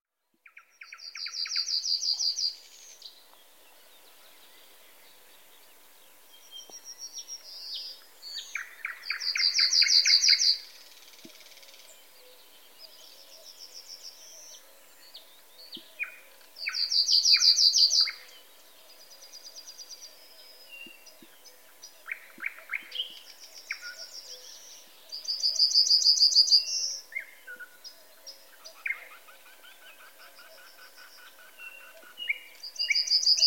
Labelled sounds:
Thrush Nightingale (Luscinia luscinia)
- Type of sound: song
- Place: Tori Parish, Pärnu maakond, Estonia
- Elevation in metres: 20
- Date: 2017-05-14 05:30
- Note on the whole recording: Unmodified recording Deep in a small copse by the side of the road